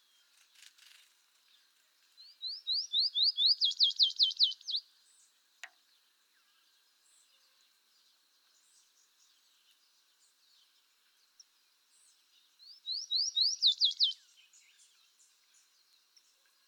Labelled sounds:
Cinnamon-rumped Seedeater (Sporophila torqueola)
- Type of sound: song